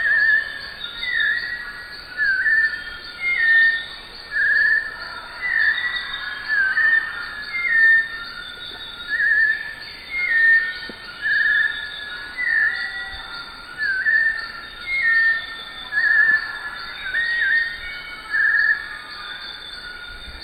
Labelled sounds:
White-necked Thrush (Turdus albicollis)
- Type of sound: song